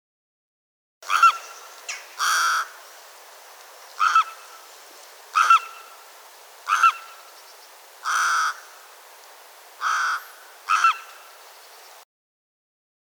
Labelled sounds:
Rook (Corvus frugilegus)
- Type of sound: call
- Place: Poznań, Poznań, Wielkopolskie, Poland
- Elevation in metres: 80
- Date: 2020-07-11 09:00
- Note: High pass filtr 400Hz/48dB